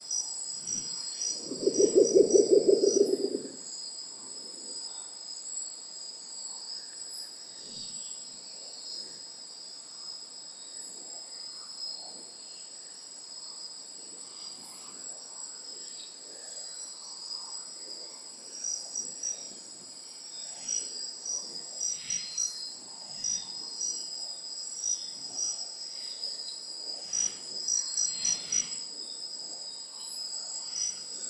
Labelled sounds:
Band-bellied Owl (Pulsatrix melanota)
- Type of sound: song
- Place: Cabaña Kawari, quebrada Piskuyaco. Miraflor (Cauca), Colombia
- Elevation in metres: 700
- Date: 2016-05-29 18:30
- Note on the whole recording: Observada y fotografiada previamente en esa localidad. Canto al atardecer 18:30h a 19h y al amanecer desde las 4am. Bosque de piedemonte andino sobre la vertiente amazónica de la cordillera oriental. Seen before at this place. Song at dusk (19h) and dawn (since 4h). Forest of Amazonic slope at eastern andean mountains in south of Colombia